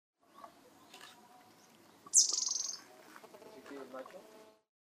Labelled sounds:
Cinnamon Flycatcher (Pyrrhomyias cinnamomeus)
- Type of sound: song
- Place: Vereda Ambala parte Alta, Ibagué, Tolima, Colombia
- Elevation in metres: 2100
- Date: 2018-05-05 06:25